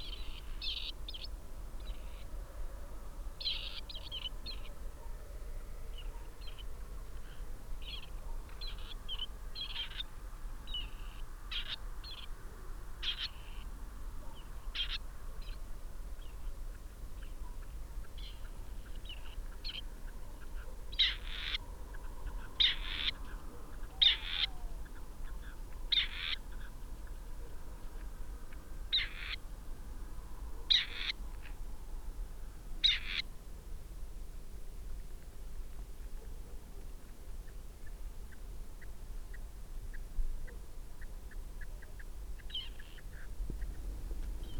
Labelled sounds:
Grey Partridge (Perdix perdix)